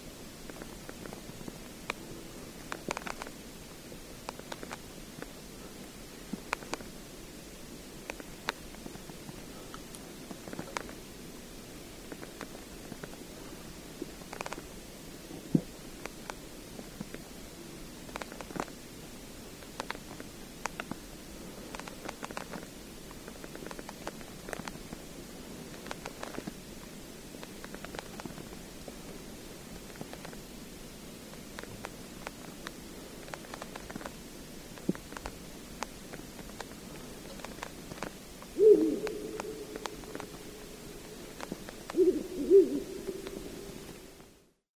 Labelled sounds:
Ural Owl (Strix uralensis)
- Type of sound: song